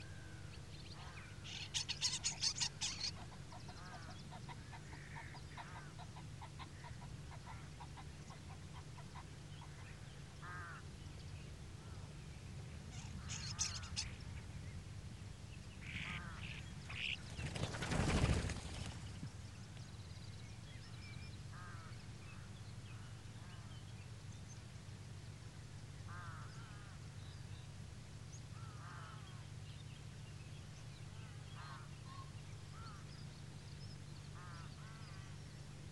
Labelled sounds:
Common Starling (Sturnus vulgaris)
- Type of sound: call
- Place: Derrynafinnia, County Cork, Ireland
- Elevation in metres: 0
- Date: 2022-06-05 08:00